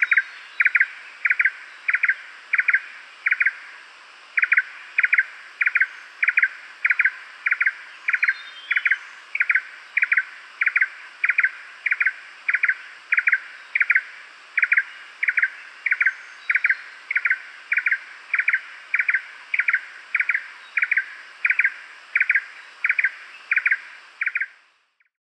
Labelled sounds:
Blue-eared Barbet (Psilopogon duvaucelii)
- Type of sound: song